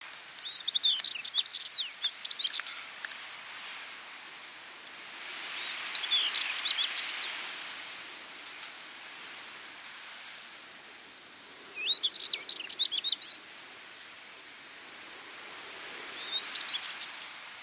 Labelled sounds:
Spectacled Warbler (Curruca conspicillata)
- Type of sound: song
- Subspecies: orbitalis
- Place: Tarrafal, Santiago, Cape Verde
- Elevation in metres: 60
- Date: 2019-01-19 13:00